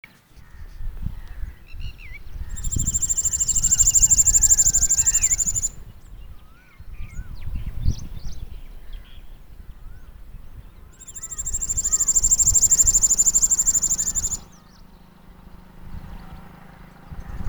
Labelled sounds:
Jerdon's Bush Lark (Mirafra affinis)
- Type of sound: song
- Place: Alakkudi Railroad Route, India
- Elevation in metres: 50
- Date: 2020-06-07 06:30